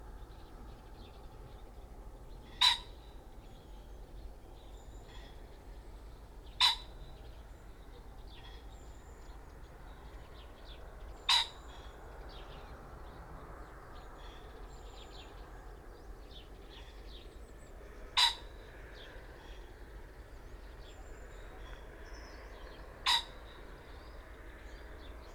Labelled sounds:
Common Pheasant (Phasianus colchicus)
- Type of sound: call
- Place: Ryedale District (near West Lutton), North Yorkshire, England, United Kingdom
- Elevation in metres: 100
- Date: 2015-10-20 07:40